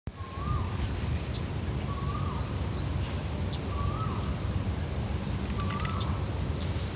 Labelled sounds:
Scarlet-backed Flowerpecker (Dicaeum cruentatum)
- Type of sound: call
- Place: Tambon Sai Ma, Amphoe Mueang Nonthaburi, Chang Wat Nonthaburi, Thailand
- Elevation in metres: 10
- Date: 2017-12-17 10:00
- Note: Calls while hopping around leaves